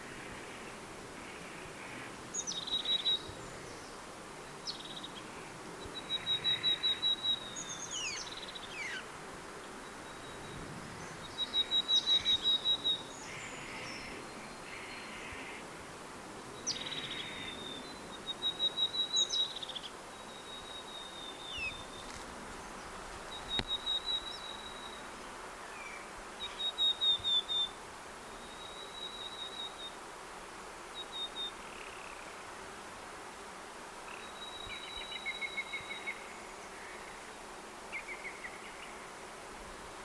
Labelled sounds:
Willow Tit (Poecile montanus)
- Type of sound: song